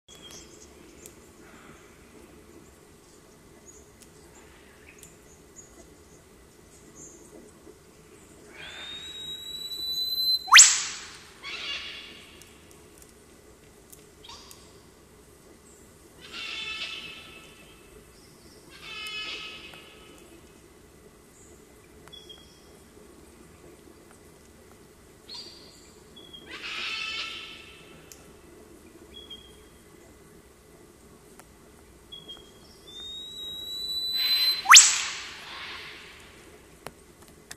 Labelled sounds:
Eastern Whipbird (Psophodes olivaceus)
- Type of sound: call
- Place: Olinda, Yarra Ranges Shire, Victoria, Australia
- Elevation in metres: 550
- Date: 2016-06-29 11:30
- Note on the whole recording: Bird was feeding on tree and calling out in between picking off tree barks